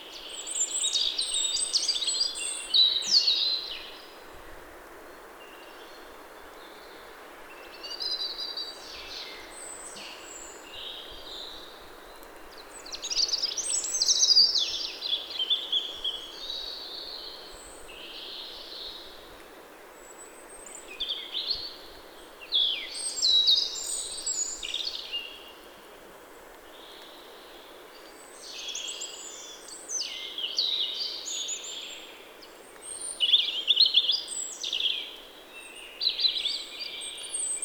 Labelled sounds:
European Robin (Erithacus rubecula)
- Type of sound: song